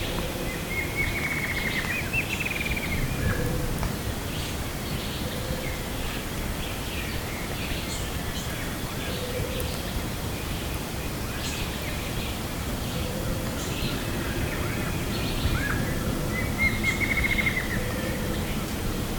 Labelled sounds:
Rufous-margined Antwren (Herpsilochmus rufimarginatus)
- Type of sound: song
- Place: PP Urugua-i, Misiones, Argentina
- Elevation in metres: 320
- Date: 2018-12-03 07:00